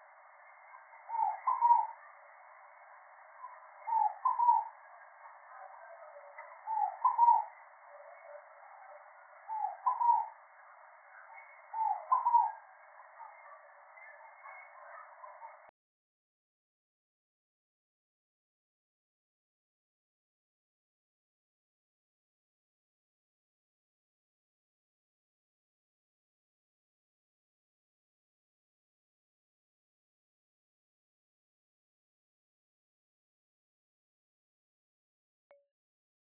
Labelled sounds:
Scaled Dove (Columbina squammata)
- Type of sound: song